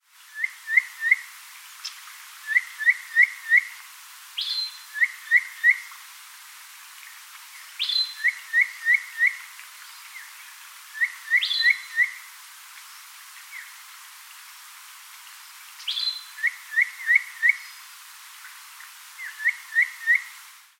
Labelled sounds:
Cape Batis (Batis capensis)
- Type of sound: call
- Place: Port Alfred, Eastern Cape, South Africa
- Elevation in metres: 0
- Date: 2016-06-22 09:30